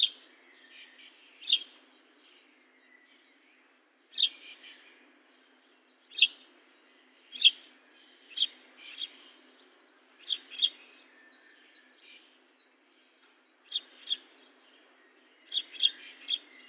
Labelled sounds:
House Sparrow (Passer domesticus)